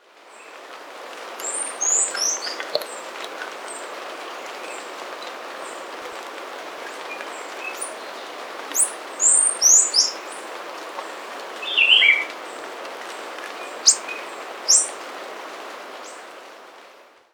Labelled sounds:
White-bearded Hermit (Phaethornis hispidus)
- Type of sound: flight call
- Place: Bosque El Algarrobo, Vereda San Pedro, Tamara, Casanare, Colombia
- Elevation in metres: 560
- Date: 2015-03-21 10:05